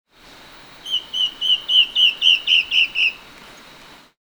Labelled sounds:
Black-faced Antbird (Myrmoborus myotherinus)
- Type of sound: song
- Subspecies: elegans
- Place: Wildsumaco, 5km NW Guagua Sumaco, Napo, Ecuador
- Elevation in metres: 1400
- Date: 2011-01-26 7:15
- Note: Single bird singing in low growth of secondary forest